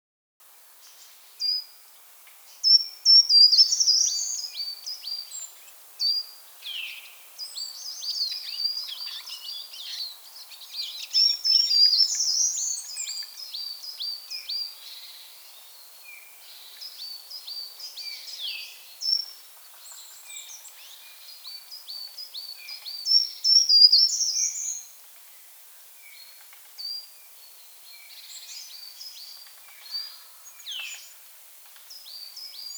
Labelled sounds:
Short-toed Treecreeper (Certhia brachydactyla)
- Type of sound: call, song
- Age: adult
- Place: Wessobrunnre Buch, Thaining, Landsberg am Lech, Upper Bavaria, Bavaria, Germany
- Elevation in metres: 700
- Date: 2023-02-21 10:50
- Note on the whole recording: after te Treecreeper have come nearer I saw him singing while running up a high spruce. Just before I observed a pair, running up another high spruce and call